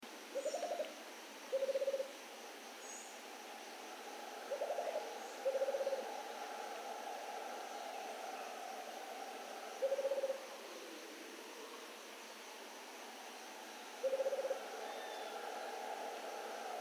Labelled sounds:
Rufous-capped Motmot (Baryphthengus ruficapillus)
- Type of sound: song
- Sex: female, male
- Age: adult
- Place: Reserva Ecológica dos Petroleiros, Tinguá, Nova Iguaçu, RJ, Brazil
- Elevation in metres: 100
- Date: 2016-03-22 17:30
- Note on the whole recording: The couple were together vocalizing inside a bamboo clump at dusk. The grunts at the beginning of the recording were a group of Brown howler monkey (Alouatta guariba)